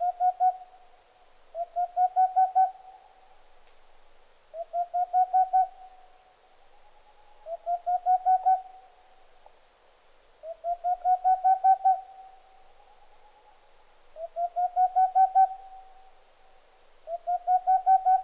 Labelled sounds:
Boreal Owl (Aegolius funereus)
- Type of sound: song